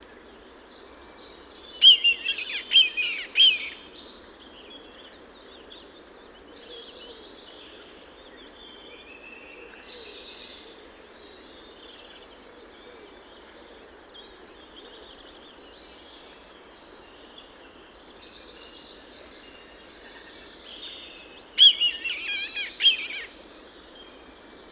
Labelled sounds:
Red Kite (Milvus milvus)
- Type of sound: alarm call
- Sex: male
- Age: adult
- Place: Gateshead, England, United Kingdom
- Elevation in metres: 30
- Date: 2009-05-30 05:30
- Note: alarm around nest site. Wing tag WT15